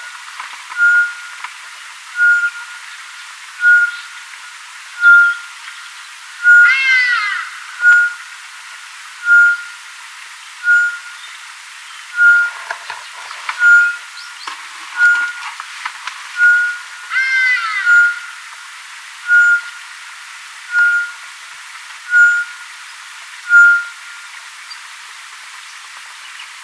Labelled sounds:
Tropical Boubou (Laniarius major)
- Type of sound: call, song
- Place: North Kinangop (near Ndunyu Njeru), North Kinangop, Nyandarua County, Kenya
- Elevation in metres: 2500
- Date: 2022-04-11 07:30
- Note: series of evenly spaced one-tone whistles